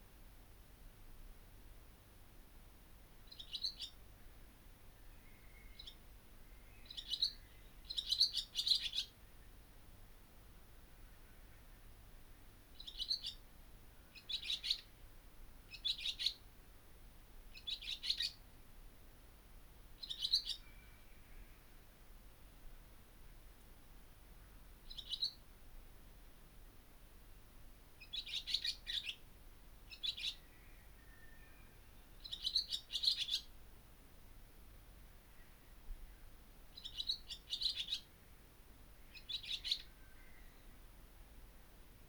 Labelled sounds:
Barn Swallow (Hirundo rustica)
- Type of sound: song